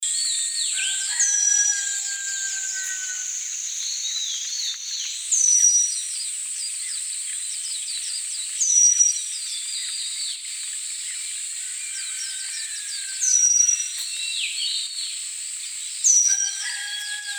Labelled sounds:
White-crowned Forktail (Enicurus leschenaulti)
- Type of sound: call
- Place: near Dongzhai Nature Reserve, Henan Province, China
- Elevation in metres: 120
- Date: 2014-06-15 05:26
- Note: Almost certainly the same individual as XC182976